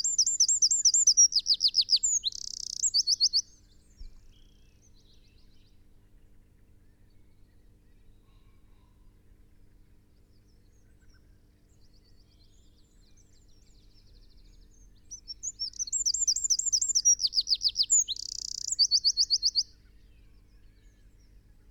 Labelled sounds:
Eurasian Wren (Troglodytes troglodytes)
- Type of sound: song